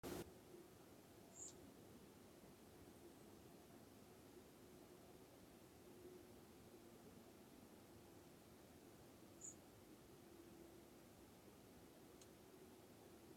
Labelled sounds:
Common Blackbird (Turdus merula)
- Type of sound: call
- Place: Siebentischwald, Augsburg, Bavarian Swabia, Bavaria, Germany
- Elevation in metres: 500
- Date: 2017-11-08 08:00